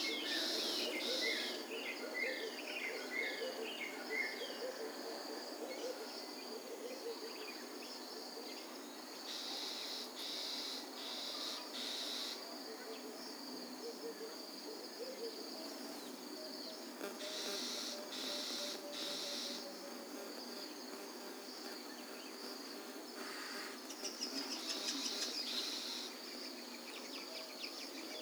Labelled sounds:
Northern Fiscal (Lanius humeralis)